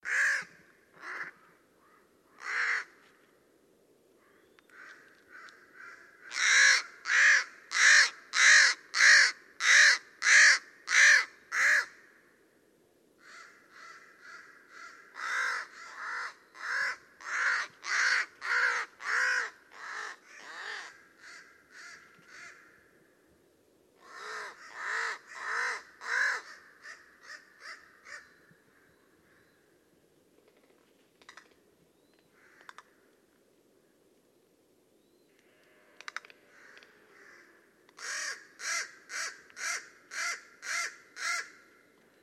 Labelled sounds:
Hispaniolan Palm Crow (Corvus palmarum)
- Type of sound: call
- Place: El Aceitellar, Pedernales, Dominican Republic
- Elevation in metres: 950
- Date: 2016-03-18 08:00
- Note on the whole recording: gurgle/clicking at around 0:30